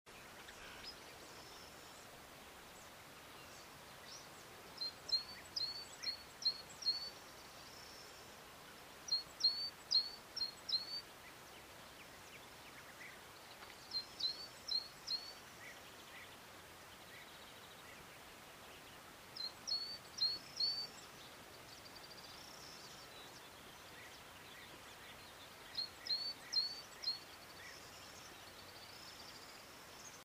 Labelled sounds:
Great Tit (Parus major)
- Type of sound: song
- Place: vereda de los plateros, los palacios, sevilla, andalucía, Spain
- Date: 2015-05-07